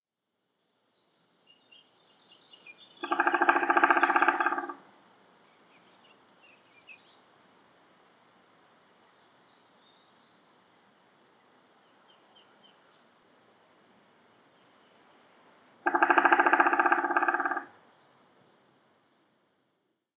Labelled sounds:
Pileated Woodpecker (Dryocopus pileatus)
- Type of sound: drumming
- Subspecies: pileatus
- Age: adult
- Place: Skidaway Island, Chatham County, GA USA, United States
- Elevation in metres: 5
- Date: 2021-05-17 12:00
- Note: A particularly clear recording of the drumming sound on a living tree. I shortened the interval between events by about 1 minute for convenience. For those who care: Most of he processing on this file was done in Audacity, but because the frequency of the drumming sound is so low, I could not use a high pass filter, and noise reduction did not reduce the low-frequency background sufficiently. So, I turned to iZotope RX7 and its spectral de-noise tool. Excellent results